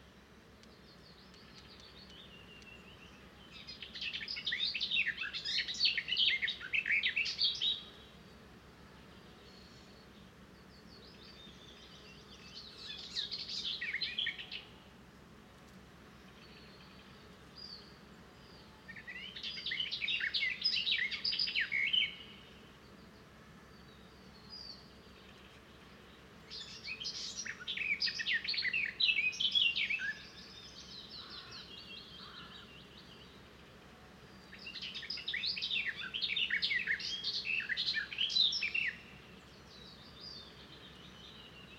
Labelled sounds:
Garden Warbler (Sylvia borin)
- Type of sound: song